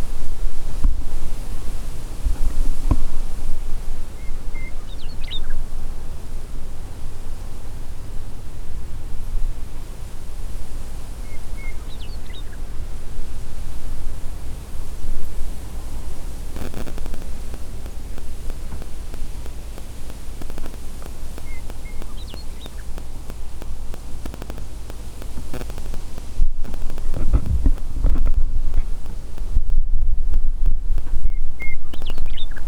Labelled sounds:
Western Meadowlark (Sturnella neglecta)
- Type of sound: song